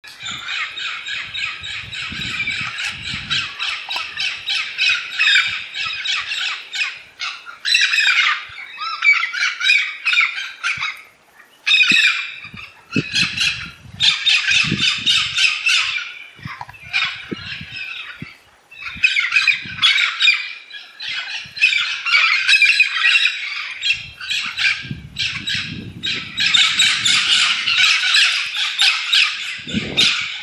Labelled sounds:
Red-spectacled Amazon (Amazona pretrei)
- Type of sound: song
- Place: Urupema. Pousada Rio dos Touros, Santa Catarina, Brazil
- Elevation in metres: 1400
- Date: 2018-04-13 13:30